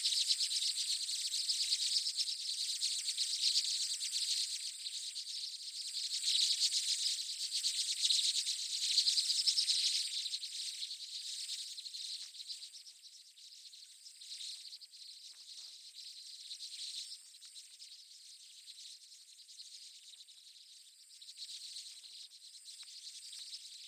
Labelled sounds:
Vinous-throated Parrotbill (Sinosuthora webbiana)
- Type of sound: call